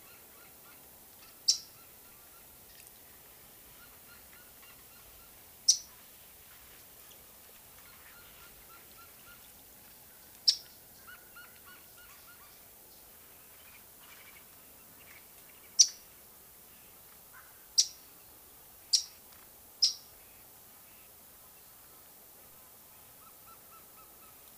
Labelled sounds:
Verdin (Auriparus flaviceps)
- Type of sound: call
- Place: Patagonia Lake SP, Santa Cruz County, Arizona, United States
- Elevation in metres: 1200
- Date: 2016-12-27 10:20